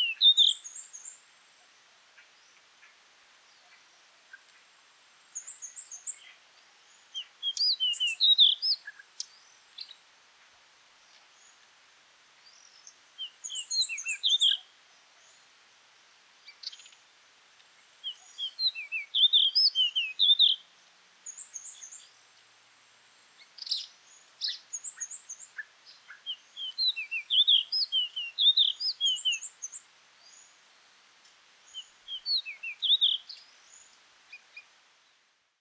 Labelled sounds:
Pied Bush Chat (Saxicola caprata)
- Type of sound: song